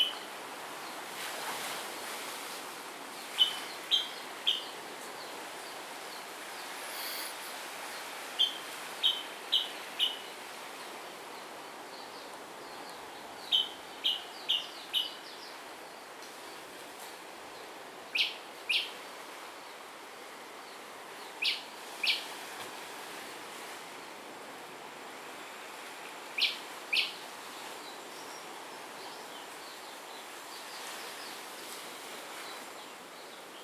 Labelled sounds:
Grey-eared Honeyeater (Lichmera incana)
- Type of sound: song